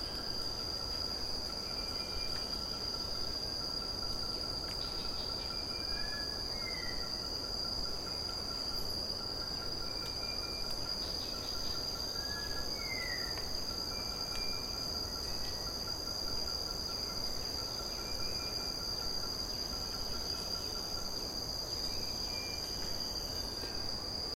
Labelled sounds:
Fire-crested Alethe (Alethe castanea)
- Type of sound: song